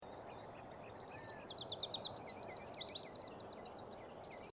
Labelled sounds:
Lucy's Warbler (Leiothlypis luciae)
- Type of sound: song
- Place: Catalina State Park site A16, Pima County, Arizona, United States
- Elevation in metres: 800
- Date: 2015-03-31 06:00
- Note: Natural vocalizations. Recording amplified using Audacity